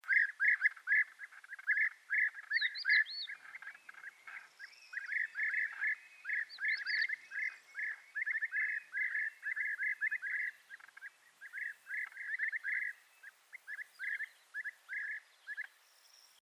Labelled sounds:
European Bee-eater (Merops apiaster)
- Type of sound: call
- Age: adult
- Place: Otok Pag, open Karst S of Povljana, Croatia
- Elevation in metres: 50
- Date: 2022-05-24 11:45
- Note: A flock flying over. Breeding burrows found in the vicinity